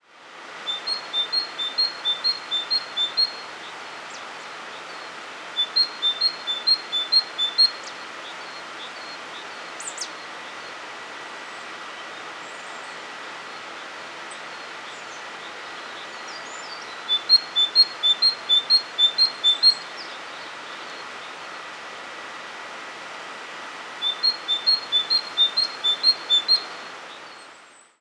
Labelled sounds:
Great Tit (Parus major)
- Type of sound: song
- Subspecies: major
- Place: Desges, Haute-Loire, Auvergne Rhône-Alpes, France
- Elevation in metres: 750
- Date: 2016-03-23 13:10